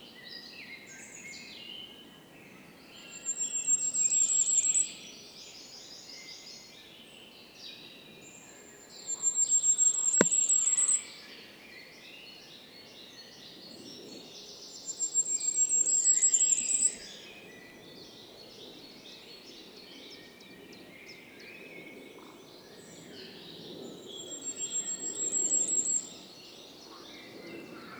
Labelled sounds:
Common Firecrest (Regulus ignicapilla)
- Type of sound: song